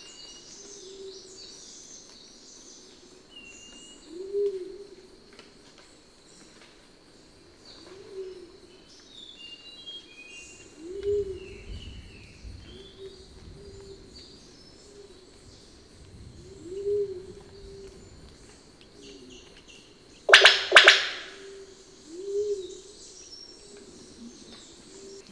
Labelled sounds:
Black Sicklebill (Epimachus fastosus)
- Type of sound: call, song
- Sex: male
- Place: Arfak Mountains, Vogelkop, Papua, Indonesia
- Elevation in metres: 1400
- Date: 2014-12-24 15:20
- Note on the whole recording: Male in display. Background White-bibbed Fruit-dove is splitt in the new Birds of New Guinea to Mountain Fruit-Dove Ptilinopus bellus. Recorded at Japan Camp